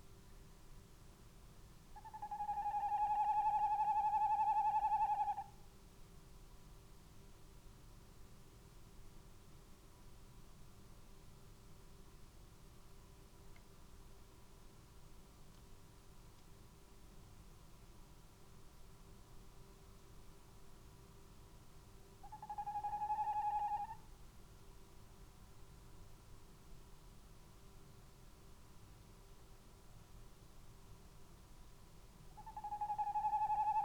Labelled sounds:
Tawny Owl (Strix aluco)